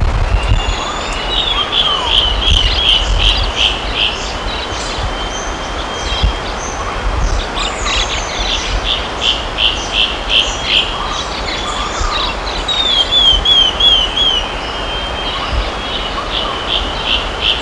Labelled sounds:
Black-billed Scythebill (Campylorhamphus falcularius)
- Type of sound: song